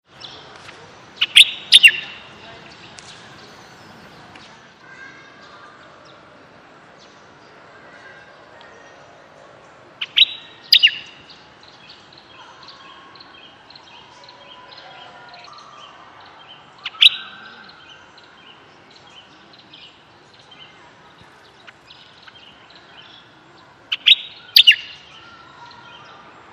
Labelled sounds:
Indonesian Honeyeater (Lichmera limbata)
- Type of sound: call, song
- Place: Bali Botanical Gardens, Bali, Indonesia
- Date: 2009-07-10